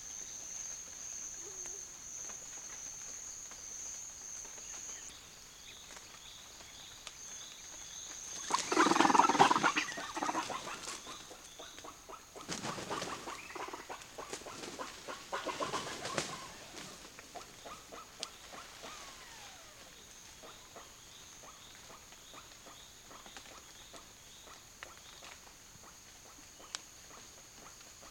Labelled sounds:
Salvin's Curassow (Mitu salvini)
- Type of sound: call